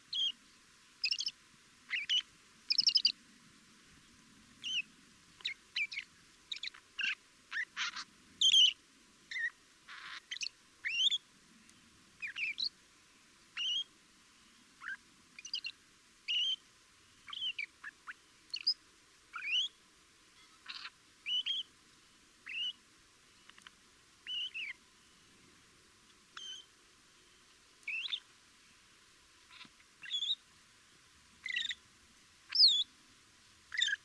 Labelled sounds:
Great Grey Shrike (Lanius excubitor)
- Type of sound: song